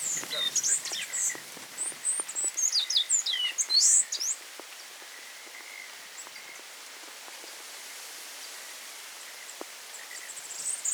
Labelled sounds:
Pale-naped Brushfinch (Atlapetes pallidinucha)
- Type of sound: call